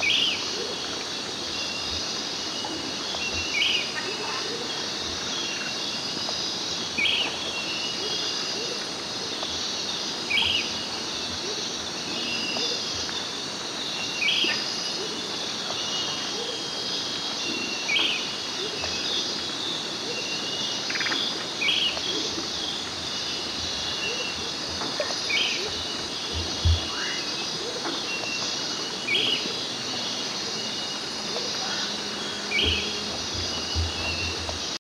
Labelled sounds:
Short-crested Flycatcher (Myiarchus ferox)
- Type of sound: dawn song